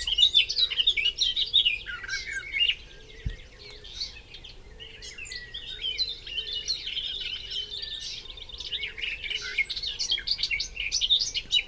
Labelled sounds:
Garden Warbler (Sylvia borin)
- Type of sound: song